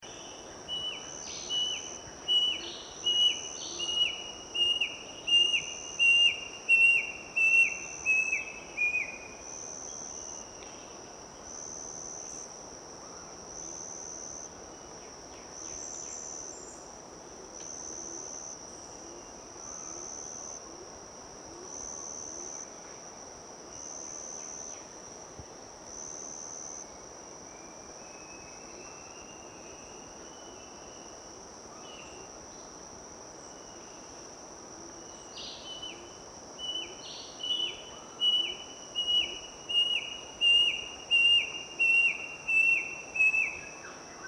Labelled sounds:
Brush Cuckoo (Cacomantis variolosus)
- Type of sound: song
- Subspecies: infaustus
- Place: lower trail above powerstation, Tabubil, Western Province, Papua New Guinea
- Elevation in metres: 550
- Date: 1996-08-09
- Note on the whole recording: Reference: NG4: 54:00-56:17,-57:07